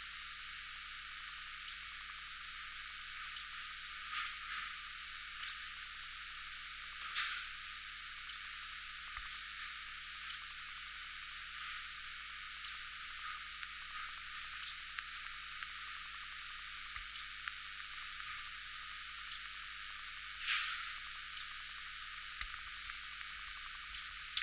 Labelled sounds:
Maquis Bush-cricket (Rhacocleis silvestrii)
- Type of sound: calling song